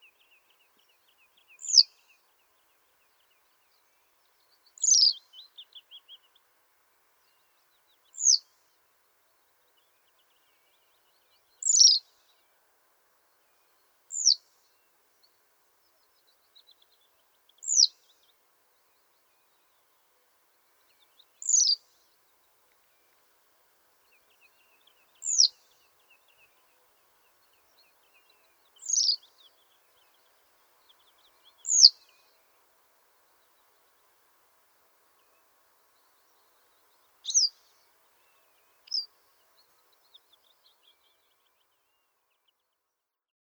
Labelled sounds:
Western Yellow Wagtail (Motacilla flava)
- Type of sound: call